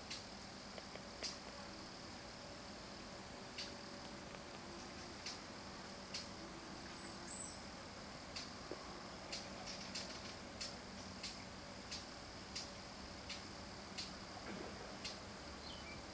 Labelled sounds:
European Robin (Erithacus rubecula)
- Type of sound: song